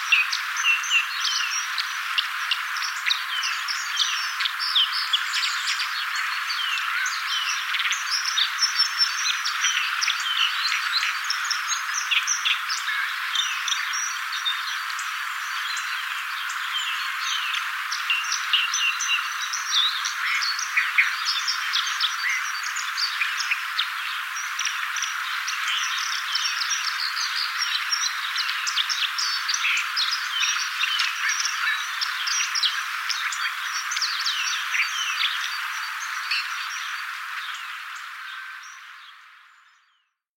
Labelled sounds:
White-throated Dipper (Cinclus cinclus)
- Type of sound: song